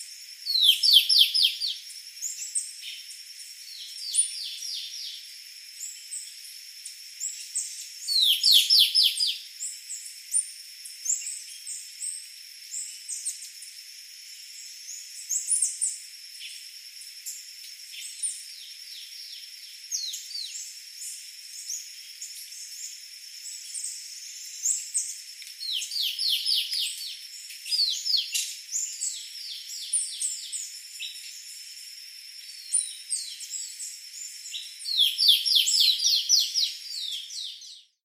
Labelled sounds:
Russet Antshrike (Thamnistes anabatinus)
- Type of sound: song
- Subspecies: intermedius
- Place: Un Poco del Choco, Pichincha, Ecuador
- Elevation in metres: 1400
- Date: 2014-11-23 11:00